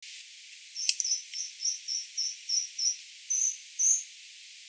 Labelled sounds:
Short-toed Treecreeper (Certhia brachydactyla)
- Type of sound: call
- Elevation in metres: 500
- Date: 2016-10-30 09:30